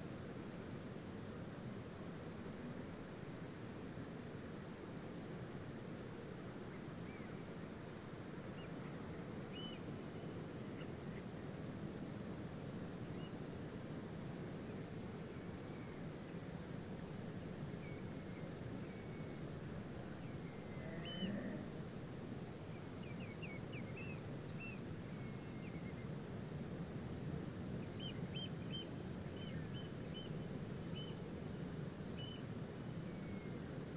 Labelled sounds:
Redwing (Turdus iliacus)
- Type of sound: nocturnal flight call